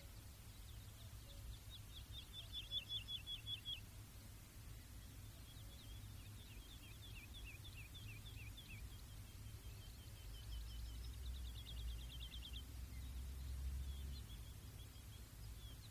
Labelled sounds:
Woodlark (Lullula arborea)
- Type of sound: song